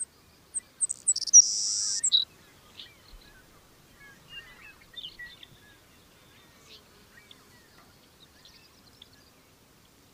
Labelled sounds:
Savannah Sparrow (Passerculus sandwichensis)
- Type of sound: song